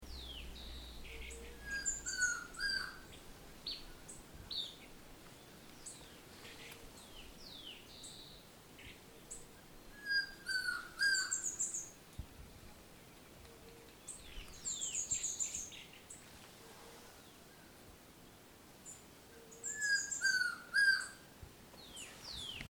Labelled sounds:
Chestnut-crowned Antpitta (Grallaria ruficapilla)
- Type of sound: song
- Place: Celendín pruwinsya, Cajamarca, Peru
- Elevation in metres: 3200
- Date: 2018-03-24 11:30